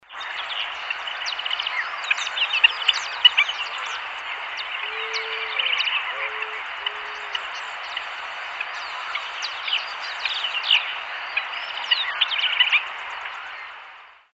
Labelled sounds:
Warbling Doradito (Pseudocolopteryx flaviventris)
- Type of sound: song
- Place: Est Las Vinchucas, Tapalque, Buenos Aires, Argentina
- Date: 2004-02-01